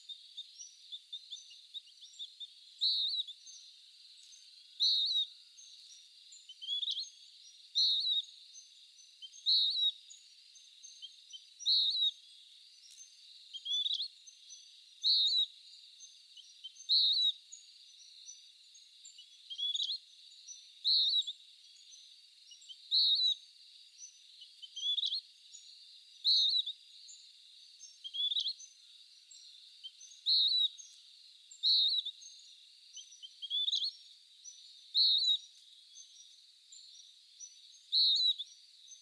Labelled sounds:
Western Wood Pewee (Contopus sordidulus)
- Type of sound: dawn song